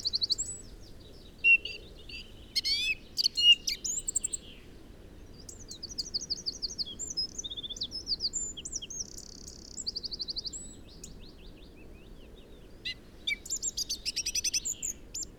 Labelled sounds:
Song Thrush (Turdus philomelos)
- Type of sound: song